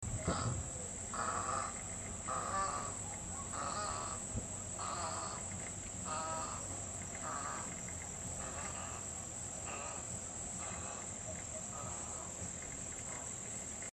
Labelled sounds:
Great Egret (Ardea alba)
- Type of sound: flight call
- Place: Minas, Uruguay
- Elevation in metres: 00
- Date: 2008-05-18 11:40